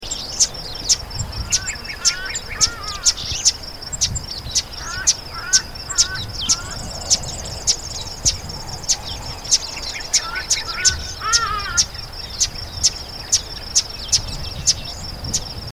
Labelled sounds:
Red-collared Widowbird (Euplectes ardens)
- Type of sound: call
- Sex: female
- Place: Nyeri, Kenya
- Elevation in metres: 1700
- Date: 2016-01-25 16:55
- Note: This recording was taken in an uncultivated patch with the Dedan Kimathi University of Technology farm. Several Widowbirds could be heard and seen. This particular recording is from a female. Here are some pictures: 1 2